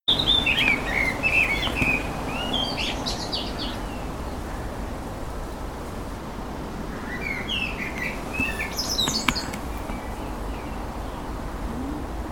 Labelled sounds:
Eurasian Blackcap (Sylvia atricapilla)
- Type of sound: song
- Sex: male
- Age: adult
- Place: Scretan Burn, Highland Council, Scotland, United Kingdom
- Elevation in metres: 40
- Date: 2020-05-11 18:30